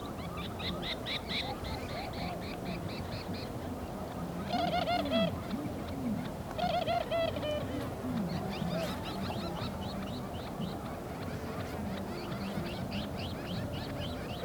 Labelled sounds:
Scissor-tailed Kite (Chelictinia riocourii)